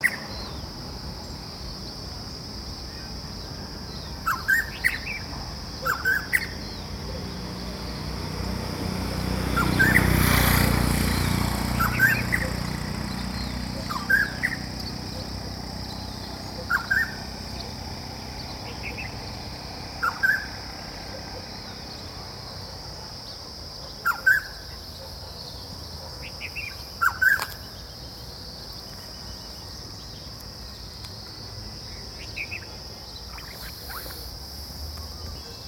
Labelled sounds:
Rusty-cheeked Scimitar Babbler (Erythrogenys erythrogenys)
- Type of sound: song
- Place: Bhimtal, Nainital, Uttarakhand, India
- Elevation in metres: 1300
- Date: 2018-10-16 07:30